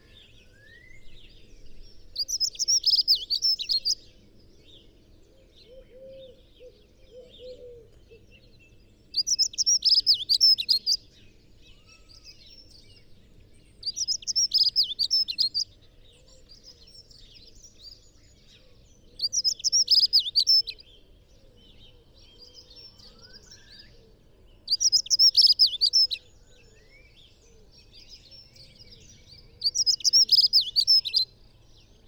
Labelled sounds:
Dunnock (Prunella modularis)
- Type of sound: song